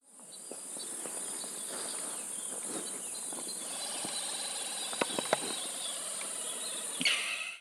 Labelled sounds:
Madagascar Grebe (Tachybaptus pelzelnii)
- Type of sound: call
- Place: Bealanana, Bealanana, Mahajanga, Madagascar
- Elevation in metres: 1200
- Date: 2012-11-23 11:00